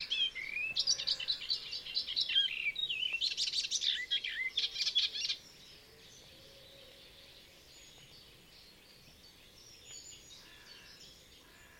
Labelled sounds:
Icterine Warbler (Hippolais icterina)
- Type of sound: song
- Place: Bernissart, Hainaut, Région wallonne, Belgium
- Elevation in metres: 20
- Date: 2015-06-21 10:00